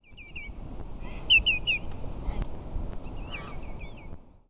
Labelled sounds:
Common Greenshank (Tringa nebularia)
- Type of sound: flight call
- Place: Corigliano-Rossano, Province of Cosenza, Calabria, Italy
- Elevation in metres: 0
- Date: 2023-10-05 17:49